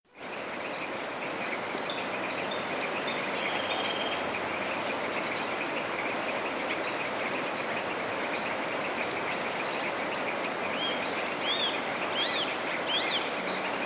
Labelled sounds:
Roadside Hawk (Rupornis magnirostris)
- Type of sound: call
- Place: Santa María, Boyacá, Colombia
- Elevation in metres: 800
- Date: 2016-06-28 17:46